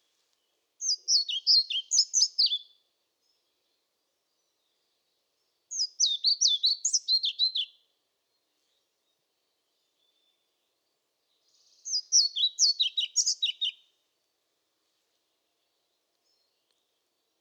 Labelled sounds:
European Pied Flycatcher (Ficedula hypoleuca)
- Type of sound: song